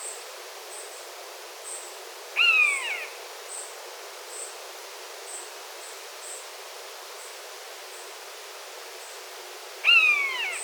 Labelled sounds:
Common Buzzard (Buteo buteo)